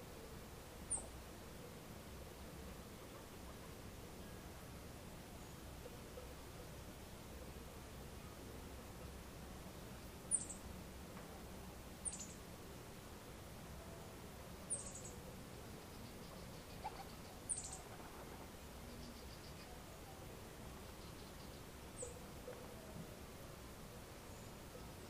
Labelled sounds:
Rock Bunting (Emberiza cia)
- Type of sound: call